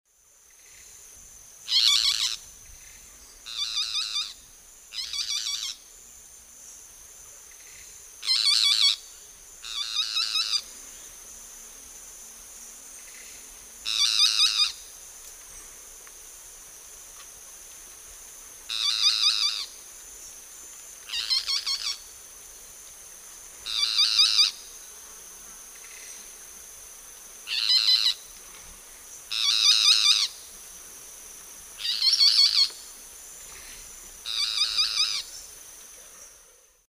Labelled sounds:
Boat-billed Flycatcher (Megarynchus pitangua)
- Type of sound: song
- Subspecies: pitangua
- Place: Orellana: 'Yuturi Lodge', s-bank Río Napo, Ecuador
- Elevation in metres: 220